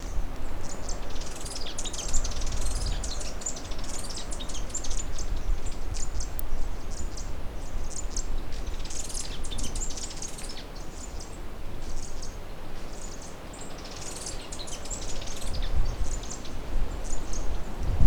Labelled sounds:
Superciliaried Hemispingus (Thlypopsis superciliaris)
- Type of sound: song
- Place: Vereda Monte y Pinal, Pauna, Boyacá, Colombia
- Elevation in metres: 2900
- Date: 2019-06-22 09:13